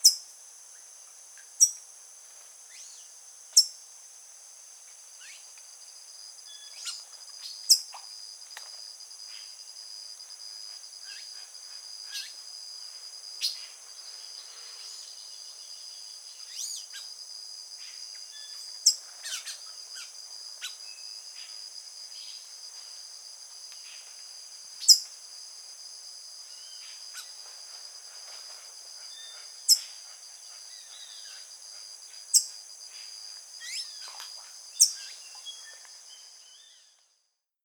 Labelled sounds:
Masked Crimson Tanager (Ramphocelus nigrogularis)
- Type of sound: call